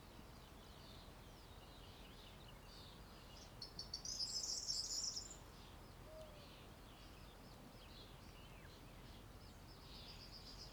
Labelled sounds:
Corn Bunting (Emberiza calandra)
- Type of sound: song
- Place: Gmina Rydzyna (near Tarnowałąka), leszczyński, Wielkopolskie, Poland
- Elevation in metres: 80
- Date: 2021-06-19 07:05
- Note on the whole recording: Large meadows complex in small river valley. Shrub and small tree willow and poplar row along gravel road. Bird singing from the tree. Recorder Zoom H1n. No edit